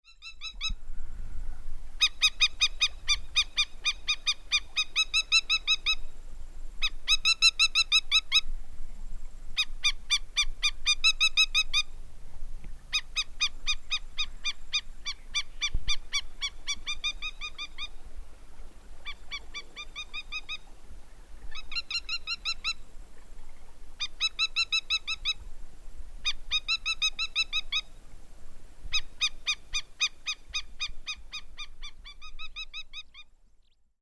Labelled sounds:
African Wattled Lapwing (Vanellus senegallus)
- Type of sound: alarm call, flight call
- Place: Green Acres Farm, Machadodorp, Mpumalanga, South Africa
- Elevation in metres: 1600
- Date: 2015-11-07 06:00
- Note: Bird doing repeated circuits above me, from its nesting territory about 150 m distant, on short, moist grass at the edge of marshy depression. Flew 20-30 m above me while calling. Was later joined by a second bird producing a similar sound